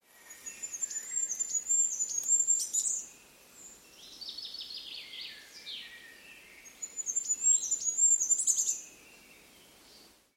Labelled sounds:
Goldcrest (Regulus regulus)
- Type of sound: song
- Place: Suure-Jaani Parish, Viljandi maakond, Estonia
- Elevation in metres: 40
- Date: 2015-04-09 06:00